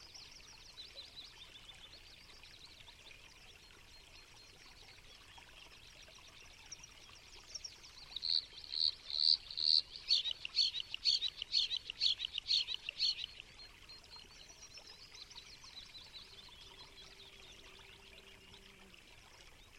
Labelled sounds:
Bluethroat (Luscinia svecica)
- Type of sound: song